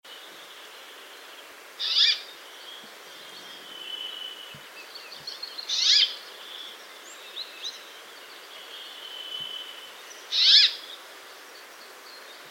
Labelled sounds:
Brambling (Fringilla montifringilla)
- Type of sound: call
- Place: Lierne, Trøndelag, Norway
- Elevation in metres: 440
- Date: 2020-06-19 13:05